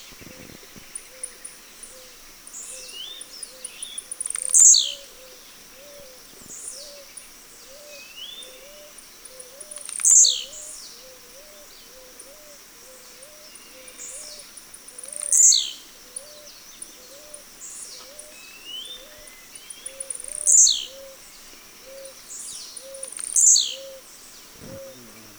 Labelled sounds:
Blue-black Grassquit (Volatinia jacarina)
- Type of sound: canto